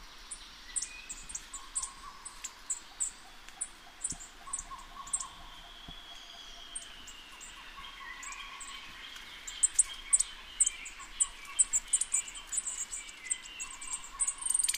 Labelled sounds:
Grey-crowned Tetraka (Xanthomixis cinereiceps)
- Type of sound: call